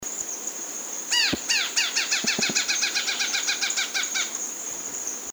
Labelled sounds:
Grey-hooded Flycatcher (Mionectes rufiventris)
- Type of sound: song
- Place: Boraceia Biological Station, SP state, Brazil
- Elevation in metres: 950
- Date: 1994-10-16 09:00